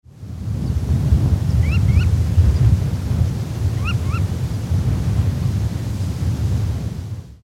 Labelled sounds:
Red Knot (Calidris canutus)
- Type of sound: flight call
- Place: Tipperne, Denmark
- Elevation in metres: 0
- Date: 1982-07-26